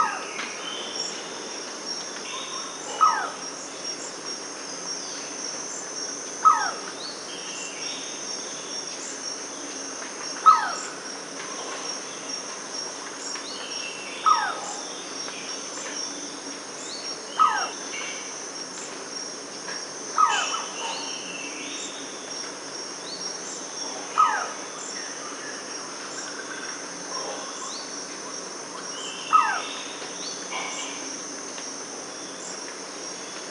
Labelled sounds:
Bornean Banded Pitta (Hydrornis schwaneri)
- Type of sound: song